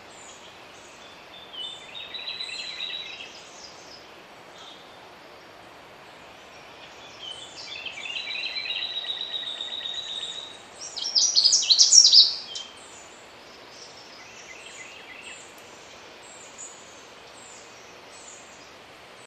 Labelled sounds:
Canada Warbler (Cardellina canadensis)
- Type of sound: song